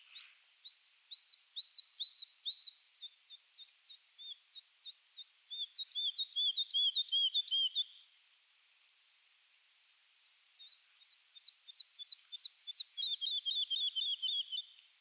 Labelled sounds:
Woodlark (Lullula arborea)